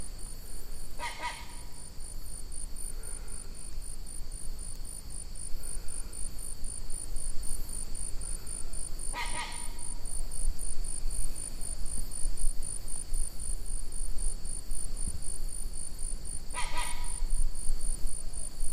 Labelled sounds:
Halmahera Paradise-crow (Lycocorax pyrrhopterus)
- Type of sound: call
- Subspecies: morotensis
- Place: Jalan Logging Besar, East Morotai, Morotai Island, North Maluku, Indonesia
- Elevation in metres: 800
- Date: 2014-07-06 13:43
- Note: Loud double-note call, presumed to be alarm call. At the edge of logged / primary forest